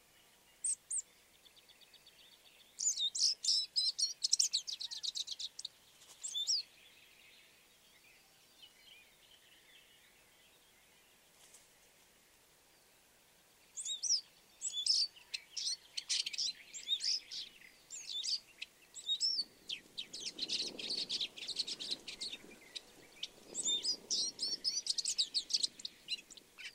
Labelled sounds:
Red-backed Shrike (Lanius collurio)